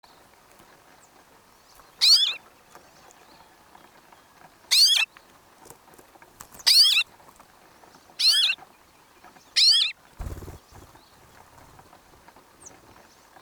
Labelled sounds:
Rock Sparrow (Petronia petronia)
- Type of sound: call
- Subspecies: exigua
- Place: Büzeyir, Lerik, Ardabil Province, Azerbaijan
- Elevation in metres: 1500
- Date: 2019-04-12 07:30